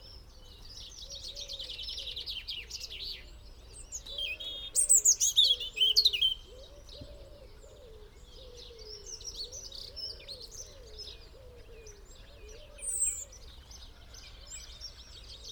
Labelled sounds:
Dunnock (Prunella modularis)
- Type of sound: song